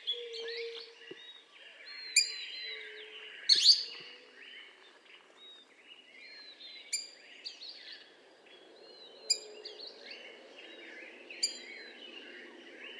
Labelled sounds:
Thick-billed Kingbird (Tyrannus crassirostris)
- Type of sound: call